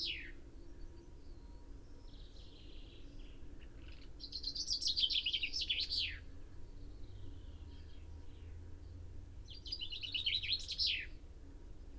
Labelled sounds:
Common Chaffinch (Fringilla coelebs)